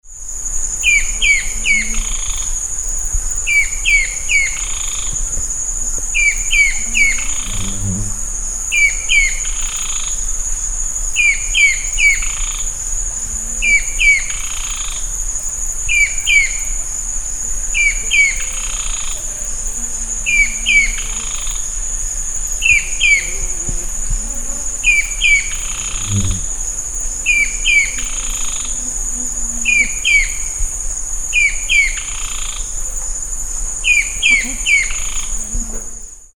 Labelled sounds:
Eastern Woodhaunter (Automolus subulatus)
- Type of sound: song
- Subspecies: subulatus
- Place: Peru Manu Wildlife Centre, Madre de Dios, Peru
- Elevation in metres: 260
- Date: 2009-09-17 17:05